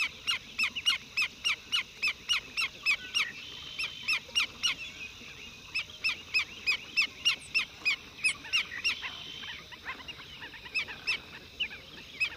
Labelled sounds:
Greater Yellowlegs (Tringa melanoleuca)